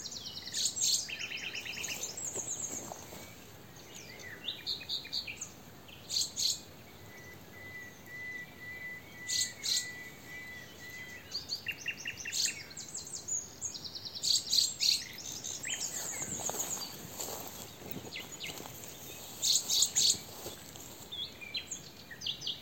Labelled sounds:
Eurasian Wren (Troglodytes troglodytes)
- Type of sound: alarm call